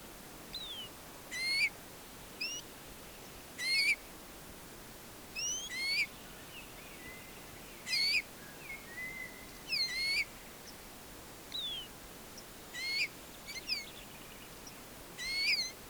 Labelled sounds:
Azores Bullfinch (Pyrrhula murina)
- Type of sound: call